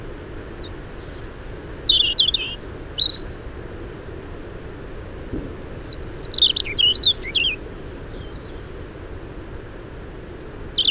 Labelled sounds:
European Robin (Erithacus rubecula)
- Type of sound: song
- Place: Ryedale District (near West Lutton), North Yorkshire, England, United Kingdom
- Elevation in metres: 100
- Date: 2012-01-15 07:50